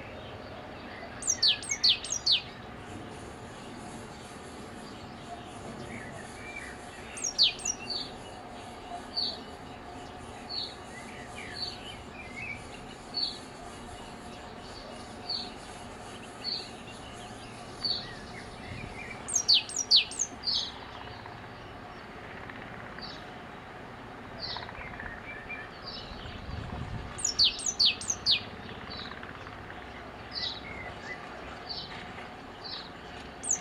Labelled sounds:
Great Tit (Parus major)
- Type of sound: song